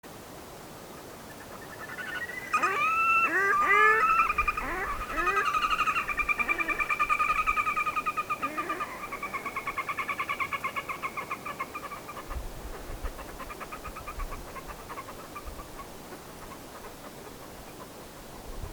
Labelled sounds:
Red-necked Grebe (Podiceps grisegena)
- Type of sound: duet
- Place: Momskiy Natsional'nyy Ulus, Sakha Republic, Russian Federation
- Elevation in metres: 500
- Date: 2021-06-13 04:00